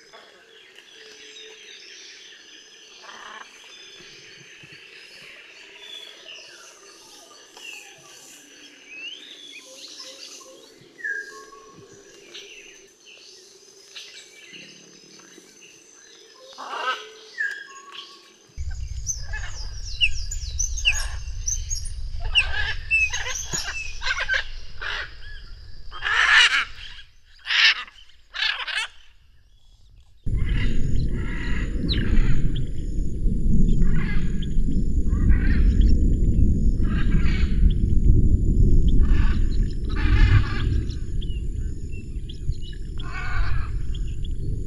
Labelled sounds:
Blue-and-yellow Macaw (Ara ararauna)
- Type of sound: call